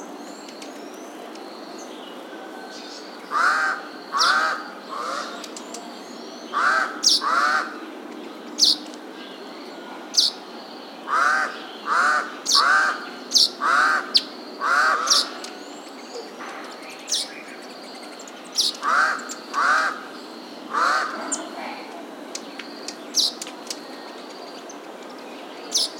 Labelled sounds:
Pied Crow (Corvus albus)
- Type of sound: call